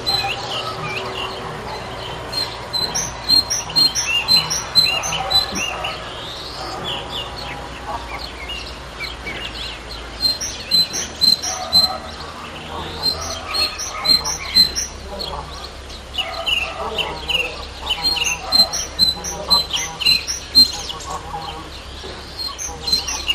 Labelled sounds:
Song Thrush (Turdus philomelos)
- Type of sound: song